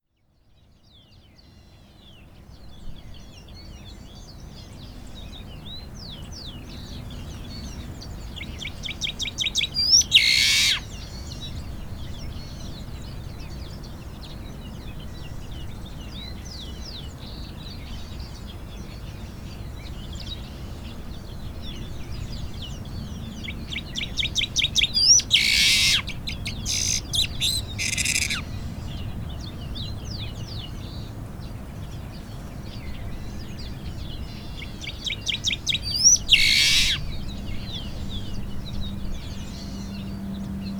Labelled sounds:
Long-tailed Meadowlark (Leistes loyca)
- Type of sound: song
- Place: Tranque La Cadellada, Batuco, Región Metropolitana, Chile
- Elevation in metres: 500
- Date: 2019-05-18 10:30